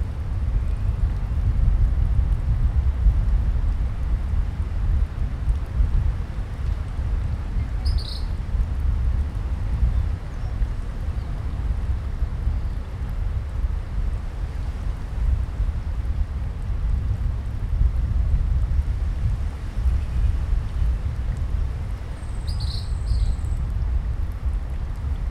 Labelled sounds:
Yellow-faced Grassquit (Tiaris olivaceus)
- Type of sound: song